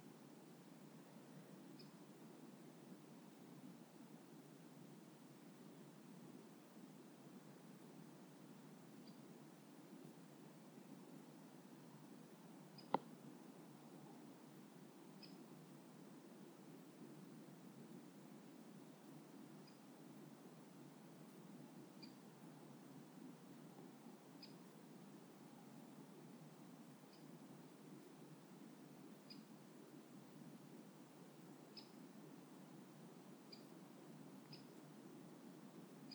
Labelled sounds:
Great Spotted Woodpecker (Dendrocopos major)
- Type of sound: alarm call